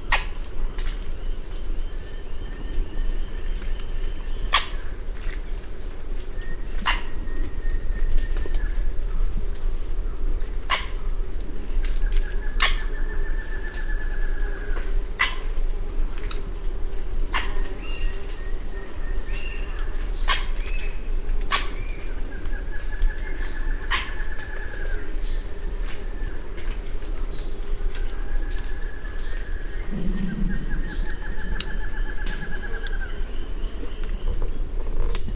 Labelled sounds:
Peruvian Recurvebill (Syndactyla ucayalae)
- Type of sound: call